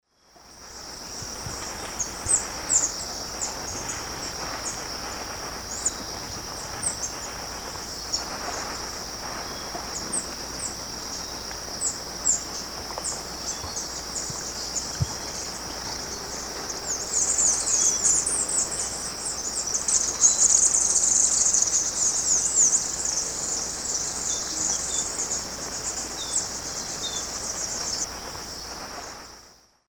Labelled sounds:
Equatorial Greytail (Xenerpestes singularis)
- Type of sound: call, song, calls
- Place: San Martín: Afluente ca. 30 km NE of Florida, Peru
- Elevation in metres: 1400